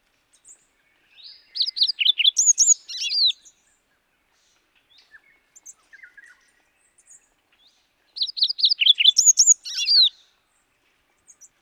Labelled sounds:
Streaky Seedeater (Crithagra striolata)
- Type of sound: song